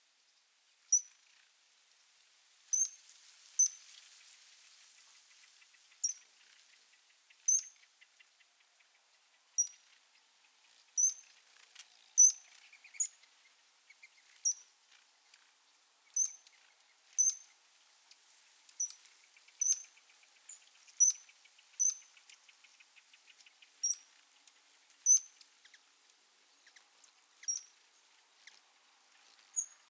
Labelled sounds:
Blue-throated Mountaingem (Lampornis clemenciae)
- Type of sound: call